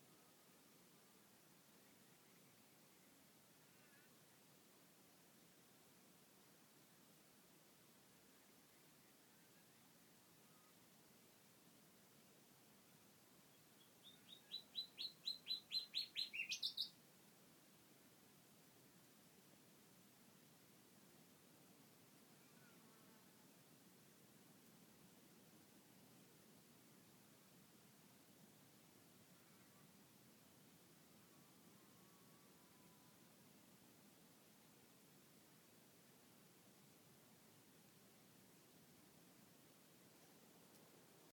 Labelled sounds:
Noisy Scrubbird (Atrichornis clamosus)
- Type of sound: song